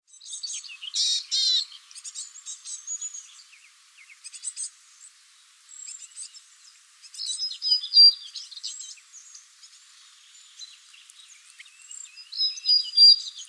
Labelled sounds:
Willow Tit (Poecile montanus)
- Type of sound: call, song
- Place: Lümanda vald, Saaremaa, Estonia
- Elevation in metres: 0
- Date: 2017-07-06 07:30